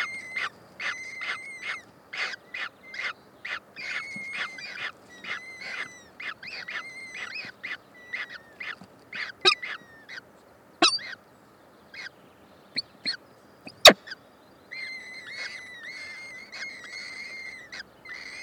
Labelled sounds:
Peregrine Falcon (Falco peregrinus)